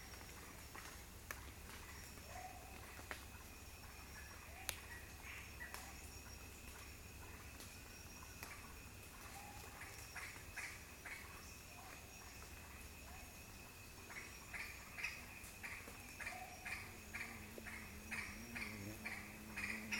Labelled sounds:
Green Aracari (Pteroglossus viridis)
- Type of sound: call